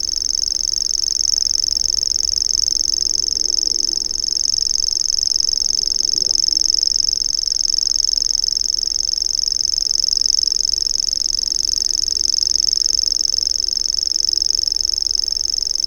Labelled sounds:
Common Grasshopper Warbler (Locustella naevia)
- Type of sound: song